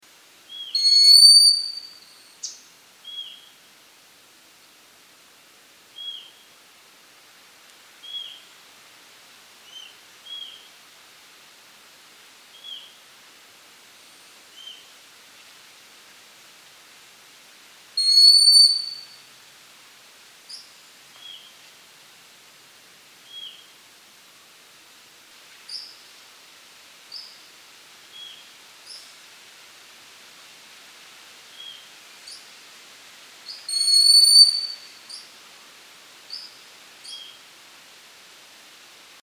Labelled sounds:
Semiplumbeous Hawk (Leucopternis semiplumbeus)
- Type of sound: call
- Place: La Selva biological station, Heredia, Costa Rica
- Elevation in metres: 60
- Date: 2019-01-31